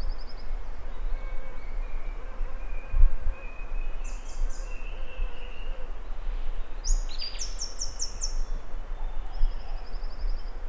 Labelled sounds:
Mistletoebird (Dicaeum hirundinaceum)
- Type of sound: song